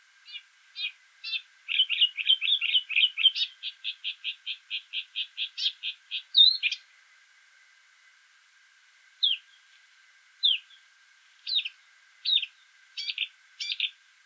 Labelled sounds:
Marsh Warbler (Acrocephalus palustris)
- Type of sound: song